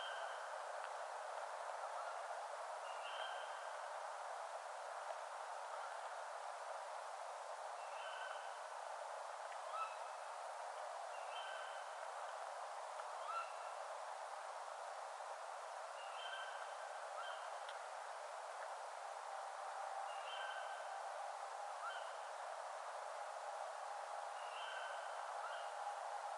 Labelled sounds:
Tawny Owl (Strix aluco)
- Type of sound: call